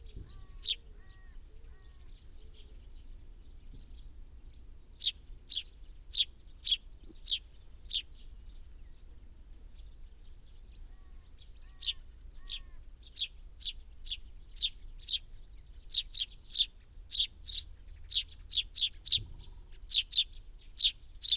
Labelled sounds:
Eurasian Tree Sparrow (Passer montanus)
- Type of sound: call